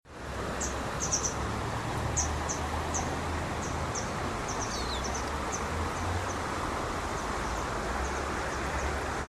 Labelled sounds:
Grey Wagtail (Motacilla cinerea)
- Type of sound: alarm call, flight call
- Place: Parque Da Ponte (near Braga), Braga, Braga, Portugal
- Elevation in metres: 170
- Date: 2020-01-21 10:44
- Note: River Este sound